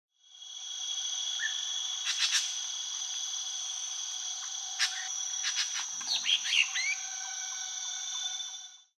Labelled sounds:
Bronzed Drongo (Dicrurus aeneus)